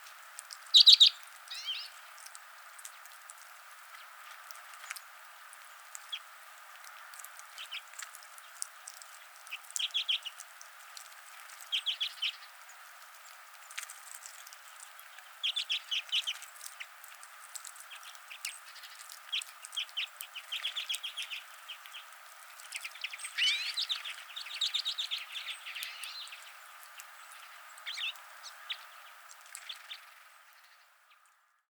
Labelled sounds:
Common Redpoll (Acanthis flammea)
- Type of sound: call